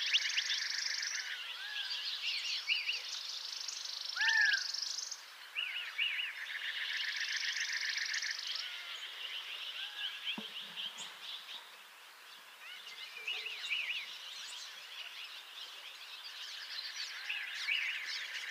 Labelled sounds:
Chipping Sparrow (Spizella passerina)